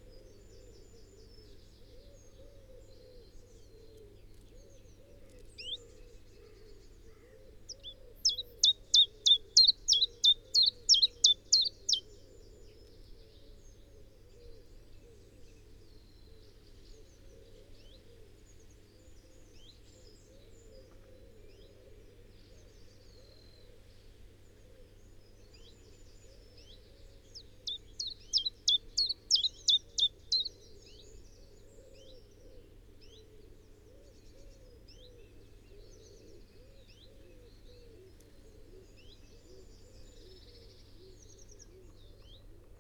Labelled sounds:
Common Chiffchaff (Phylloscopus collybita)